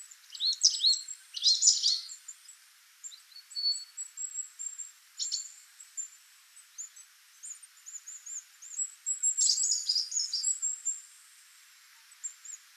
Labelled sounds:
Willow Tit (Poecile montanus)